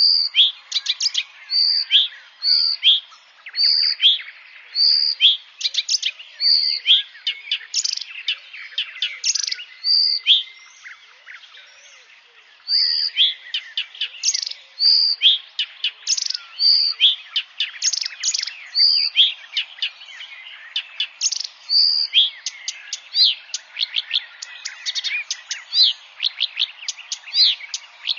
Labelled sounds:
Blyth's Reed Warbler (Acrocephalus dumetorum)